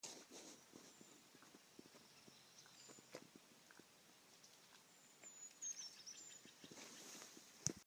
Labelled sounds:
Brown Creeper (Certhia americana)
- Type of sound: call
- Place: US Forest Service Road 19N03, Yuba County, California, United States
- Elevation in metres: 800
- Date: 2016-03-27 11:00
- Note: Heard and saw several Brown Creeper's making this call while foraging along tree trunks. Weather was overcast and cool